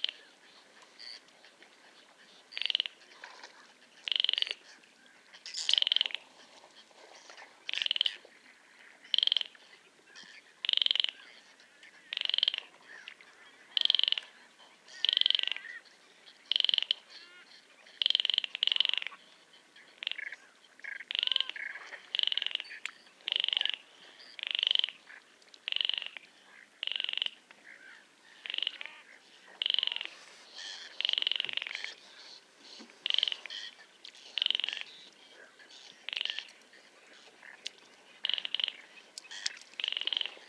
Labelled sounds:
Baillon's Crake (Zapornia pusilla)
- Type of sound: song